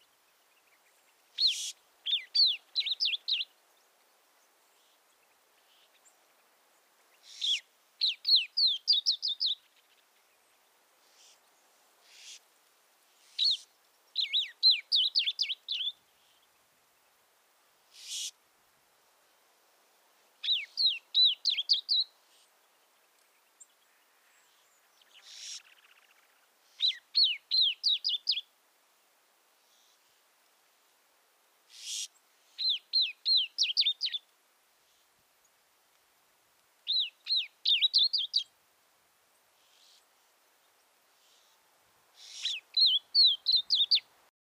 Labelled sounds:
Green-tailed Towhee (Pipilo chlorurus)